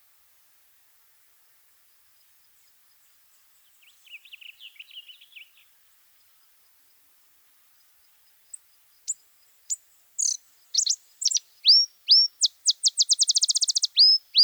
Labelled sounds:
Botteri's Sparrow (Peucaea botterii)